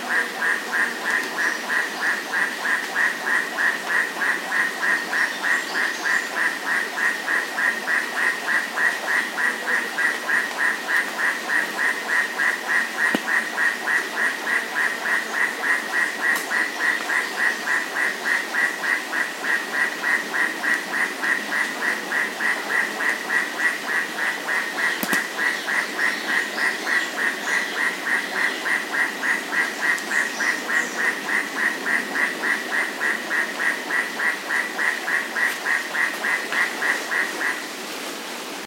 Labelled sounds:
Forbes's Forest Rail (Rallicula forbesi)
- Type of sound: song